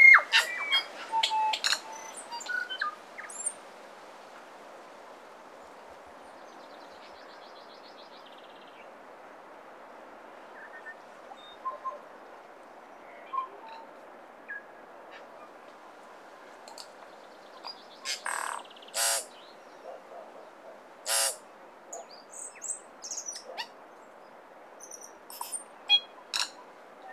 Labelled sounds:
Tui (Prosthemadera novaeseelandiae)
- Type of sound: song